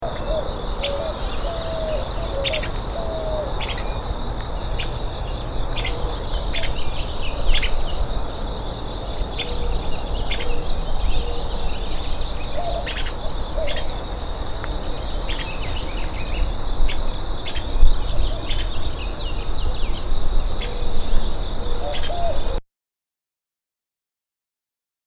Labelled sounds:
Leiderspett (Picoides scalaris)
- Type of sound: call?
- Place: Oaxaca, El Yagul Ruins, Mexico
- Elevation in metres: 1700
- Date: 2011-05-20
- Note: llamado entre individuos